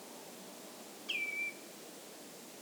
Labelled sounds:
Common Redshank (Tringa totanus)
- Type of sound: call, flight call, nocturnal flight call
- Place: Knott End-on-Sea, Fylde, Lancashire, England, United Kingdom
- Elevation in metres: 0
- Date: 2021-04-23 02:38